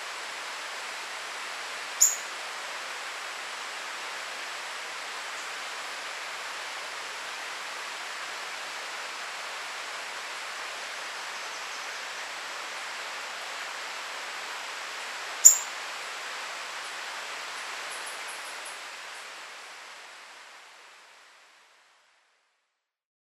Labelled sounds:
Yellow-olive Flatbill (Tolmomyias sulphurescens)
- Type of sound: call